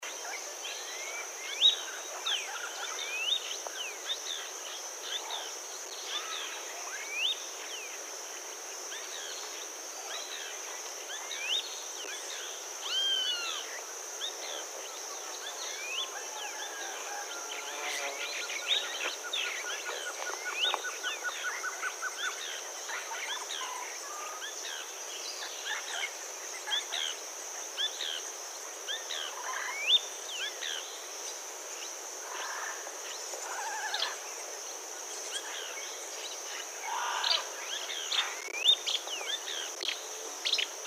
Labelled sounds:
Pale-bellied Mourner (Rhytipterna immunda)
- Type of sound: song
- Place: Pousada Rio Azul, PA, Brazil
- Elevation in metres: 240
- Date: 2007-10-03 07:57